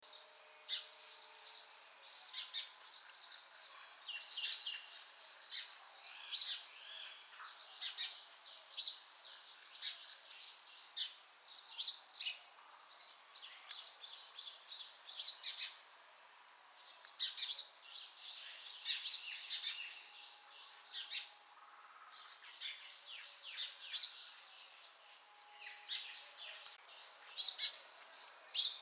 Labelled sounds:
House Sparrow (Passer domesticus)
- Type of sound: call
- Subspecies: indicus
- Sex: female, male
- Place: Rajkot, Rajkot, Gujarat, India
- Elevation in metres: 140
- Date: 2018-11-25 10:30